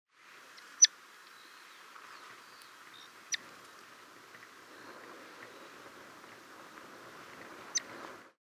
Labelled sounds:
White-browed Ground Tyrant (Muscisaxicola albilora)
- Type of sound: call
- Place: Farellones road, Región Metropolitana, Chile
- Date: 2018-12-09 18:30